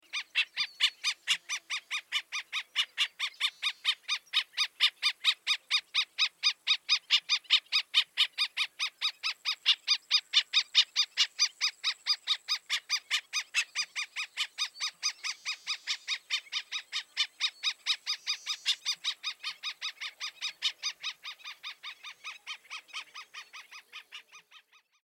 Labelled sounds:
Black-necked Stilt (Himantopus mexicanus)
- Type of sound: alarm call
- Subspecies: mexicanus
- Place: Mana, rice fields, French Guiana
- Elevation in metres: 2
- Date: 2007-07-20